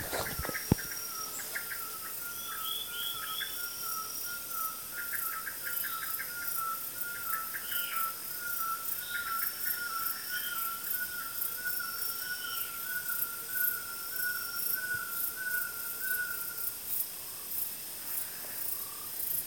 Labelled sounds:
Olive Long-tailed Cuckoo (Cercococcyx olivinus)
- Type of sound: song
- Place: Atewa Forest, Ghana
- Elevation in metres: 600
- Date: 2021-10-29 10:30